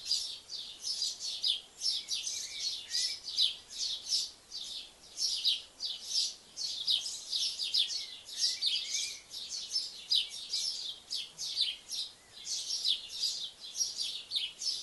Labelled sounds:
House Sparrow (Passer domesticus)